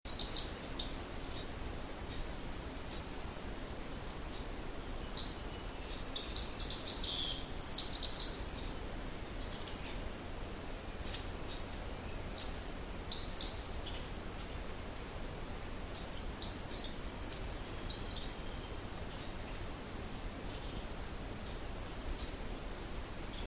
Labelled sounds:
Cinnamon-chested Bee-eater (Merops oreobates)
- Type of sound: call, song
- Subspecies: oreobates
- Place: Kakamega Forest Reserve, Kenya
- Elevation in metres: 1600
- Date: 2012-04-07
- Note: On the edge of rainforest